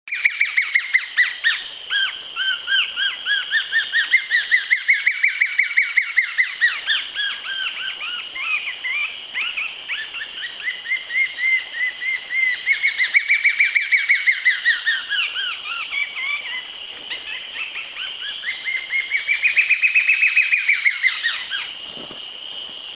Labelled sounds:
Amazonian Barred Woodcreeper (Dendrocolaptes certhia)
- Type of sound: song
- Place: Antiga Pousada do Gugu, ESEC Terra do Meio, Altamira/PA, Brazil
- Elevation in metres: 185
- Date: 2008-05-07 05:40
- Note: Recorded after playback